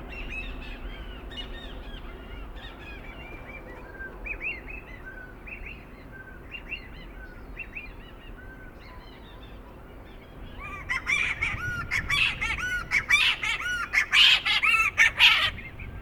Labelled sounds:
Boyd's Shearwater (Puffinus boydi)